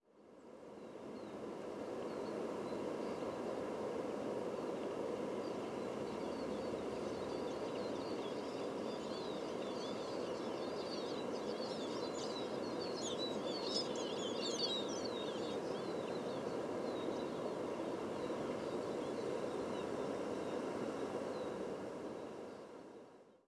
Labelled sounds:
Eurasian Siskin (Spinus spinus)
- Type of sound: call, flight call
- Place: Landsort, Nynäshamn Municipality, Stockholms län, Sweden
- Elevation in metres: 10
- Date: 2023-10-03 07:30
- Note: Calls from diurnally migrating flock